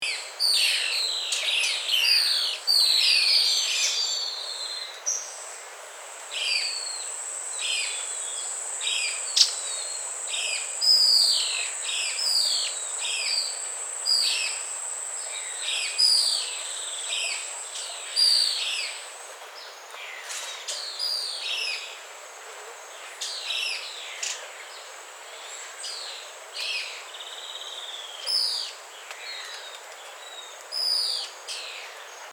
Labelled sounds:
Ocellated Antbird (Phaenostictus mcleannani)
- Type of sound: call
- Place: Ibe Igar Trail, Nusagandi, Panama Province, Panama
- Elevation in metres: 400
- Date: 2009-03-18 09:00
- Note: calls from up to 8 birds at a large antswarm